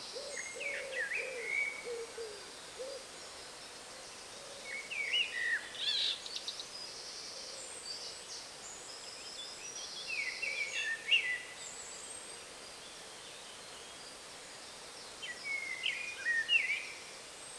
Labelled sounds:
Common Blackbird (Turdus merula)
- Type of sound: song